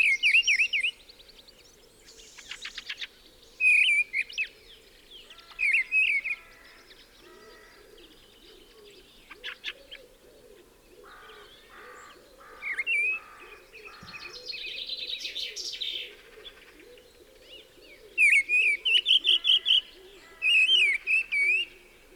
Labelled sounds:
Mistle Thrush (Turdus viscivorus)
- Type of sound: song